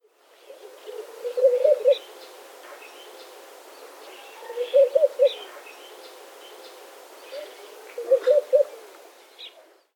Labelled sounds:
Laughing Dove (Spilopelia senegalensis)
- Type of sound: call
- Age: adult
- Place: City of Matlosana (near Klerksdorp), Southern DC, North West, South Africa
- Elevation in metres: 1300
- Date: 2020-05-15 08:00
- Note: Calling in suburban garden